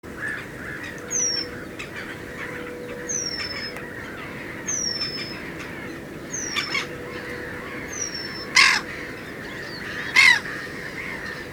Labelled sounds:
Eurasian Penduline Tit (Remiz pendulinus)
- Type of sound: call
- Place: Novocheboksarsk, gorod Novocheboksarsk, Chuvash Republic, Russian Federation
- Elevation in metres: 60
- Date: 2016-04-24 08:30